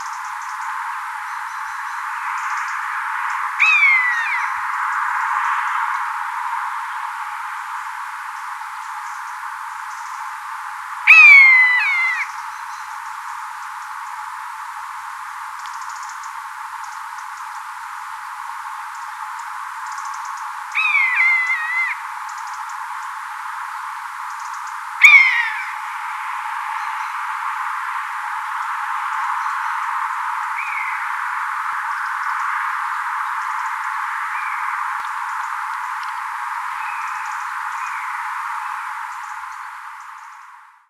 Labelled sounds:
Common Buzzard (Buteo buteo)
- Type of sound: call